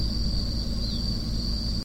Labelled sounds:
Grey-cheeked Thrush (Catharus minimus)
- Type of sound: flight call, nocturnal flight call
- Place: Dover, Kent County, Delaware, United States
- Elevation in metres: 10
- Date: 2016-09-20 01:00